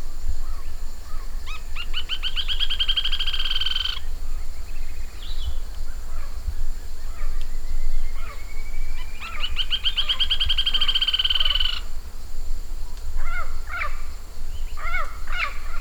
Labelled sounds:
Cinereous-breasted Spinetail (Synallaxis hypospodia)
- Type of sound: song